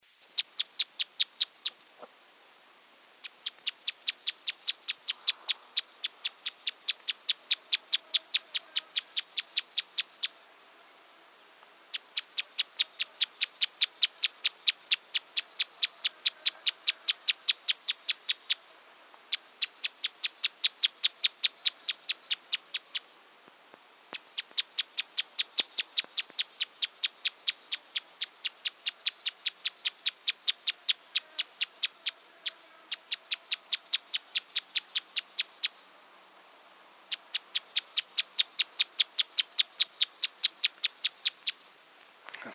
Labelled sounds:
Bolivian Earthcreeper (Tarphonomus harterti)
- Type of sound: song?
- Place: Middle Cerro Tunari, Cochabamba dept., Bolivia
- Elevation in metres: 3350
- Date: 2007-07-08 09:20
- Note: Response to playback from a bird (same as XC96634 ) perched about 1m up in short arid brush at edge of gully. Playback was of itself. This appears to be the highest elevation known for the species. Photo: